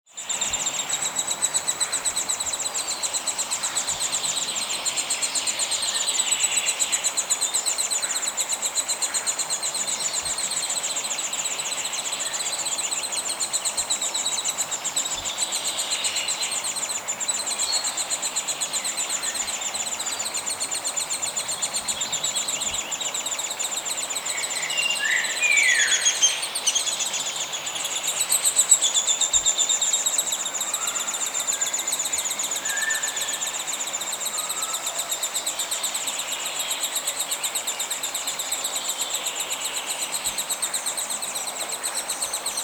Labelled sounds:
Lesser Spotted Woodpecker (Dryobates minor)
- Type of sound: begging call
- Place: Kaitalahti, Espoo, Uusimaa, Finland
- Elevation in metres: 10
- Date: 2014-06-08 17:00
- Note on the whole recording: Chicks begging in nest in dead tree. Recorded with Sennheiser ME66/K6 mic & Olympus LS-11